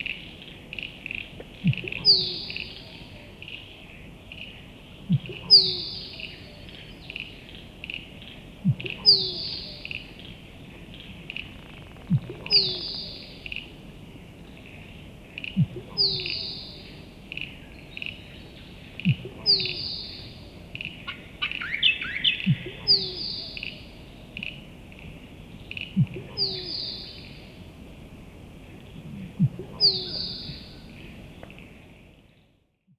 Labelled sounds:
Musk Duck (Biziura lobata)
- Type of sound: song